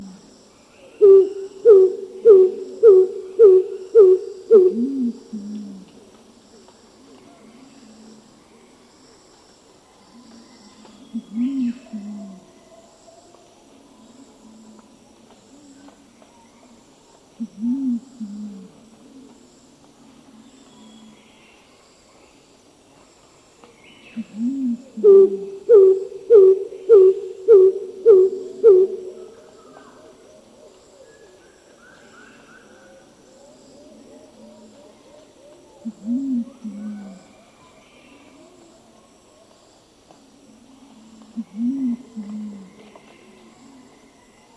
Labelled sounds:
Ivory-billed Coucal (Centropus menbeki)
- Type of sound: song
- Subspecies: menbeki
- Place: Waropen Atas, Papua, Indonesia
- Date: 2007-05-04 07:12